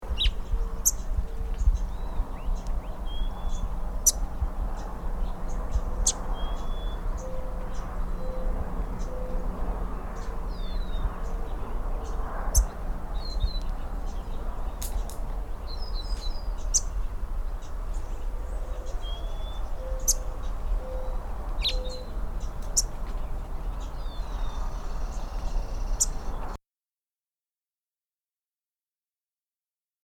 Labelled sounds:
Wilson's Warbler (Cardellina pusilla)
- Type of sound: call
- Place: Oaxaca, El Yagul Ruins, Mexico
- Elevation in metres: 1650
- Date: 2010-09-25